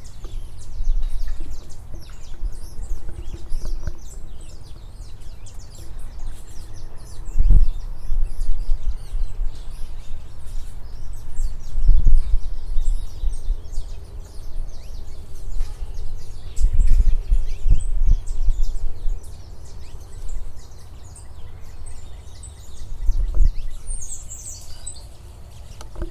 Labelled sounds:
Barred Antshrike (Thamnophilus doliatus)
- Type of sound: song